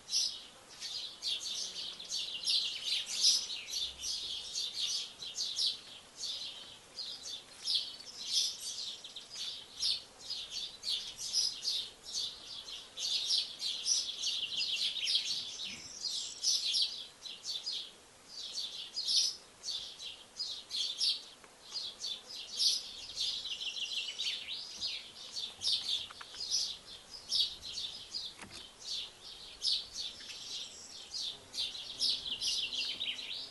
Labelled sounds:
House Sparrow (Passer domesticus)